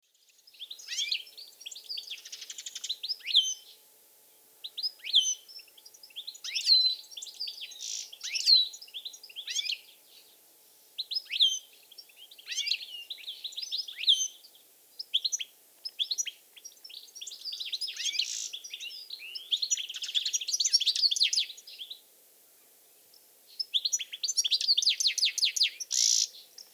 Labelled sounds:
European Goldfinch (Carduelis carduelis)
- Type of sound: song
- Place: Helgøya, Ringsaker, Hedmark, Norway
- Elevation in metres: 280
- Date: 2017-05-02 11:00